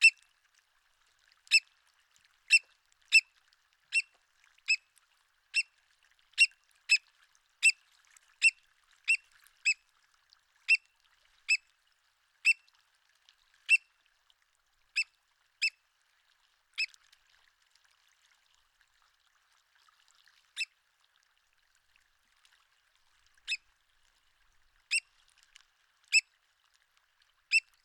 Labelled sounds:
American Oystercatcher (Haematopus palliatus)
- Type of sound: alarm call